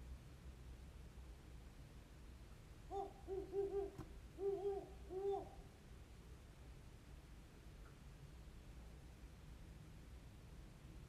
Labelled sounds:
Great Horned Owl (Bubo virginianus)
- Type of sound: call